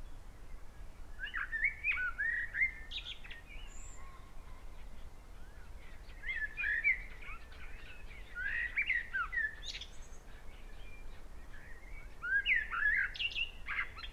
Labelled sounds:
Common Blackbird (Turdus merula)
- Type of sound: song